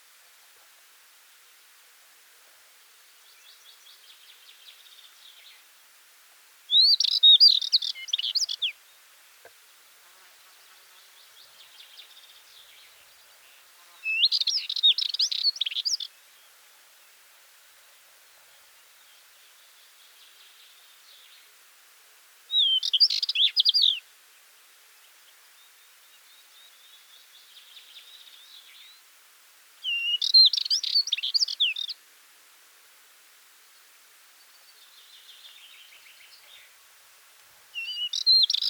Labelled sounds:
Spectacled Warbler (Curruca conspicillata)
- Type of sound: song